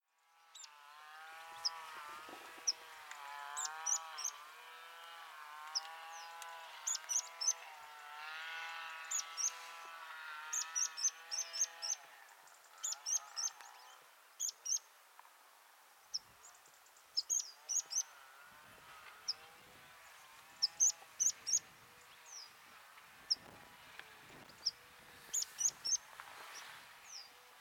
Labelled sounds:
Meadow Pipit (Anthus pratensis)
- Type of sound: alarm call, call, flight call
- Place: Derrycassan, Ireland
- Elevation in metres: 20
- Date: 2020-07-11 09:00
- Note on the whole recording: Flight calls of several birds, part of group of c15 on ground on edge of field and overhead wires. Some agitation calls also given. High pass filter (12db, 1000Hz) applied. Also Common Linnet calls